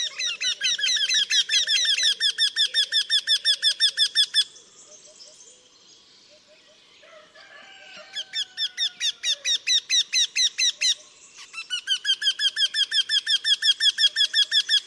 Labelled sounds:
Eurasian Wryneck (Jynx torquilla)